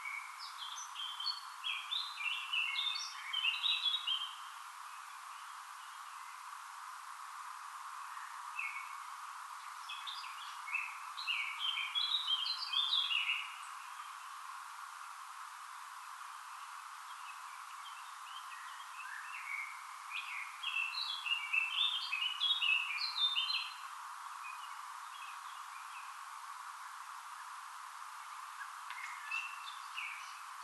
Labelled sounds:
Eurasian Blackcap (Sylvia atricapilla)
- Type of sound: song